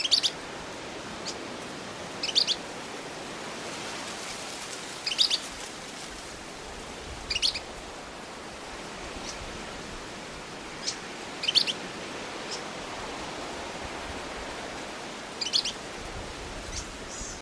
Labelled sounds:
Tawny-crowned Pygmy Tyrant (Euscarthmus meloryphus)
- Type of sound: song